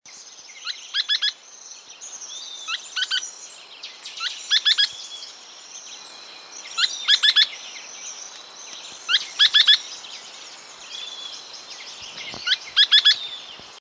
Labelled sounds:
Spix's Spinetail (Synallaxis spixi)
- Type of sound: song
- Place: Ubatuba, SP. Corcovado, Brazil
- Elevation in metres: 20
- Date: 1994-11-26 08:30